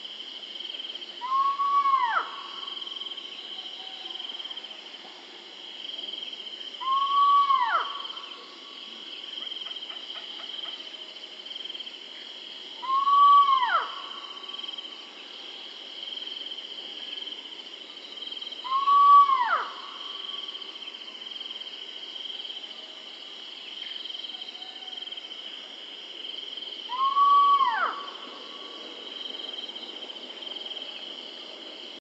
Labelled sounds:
Spot-bellied Eagle-Owl (Bubo nipalensis)
- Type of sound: song